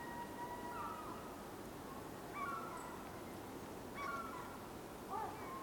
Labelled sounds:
Song Thrush (Turdus philomelos)
- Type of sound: call, flight call, nocturnal flight call
- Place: Filey, North Yorkshire, England, United Kingdom
- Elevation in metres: 40
- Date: 2022-05-01 01:53